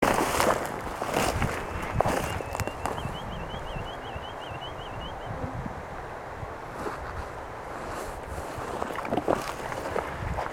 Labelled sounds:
Grey-tailed Tattler (Tringa brevipes)
- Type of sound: song
- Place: Momskiy Natsional'nyy Ulus, Sakha Republic, Russian Federation
- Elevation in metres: 900
- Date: 2021-06-24 06:00